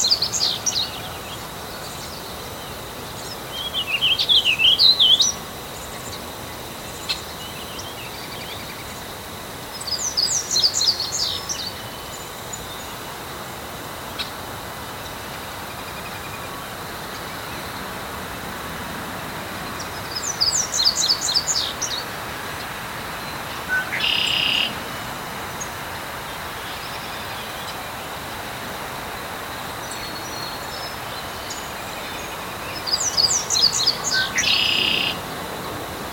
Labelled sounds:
Indigo Bunting (Passerina cyanea)
- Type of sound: song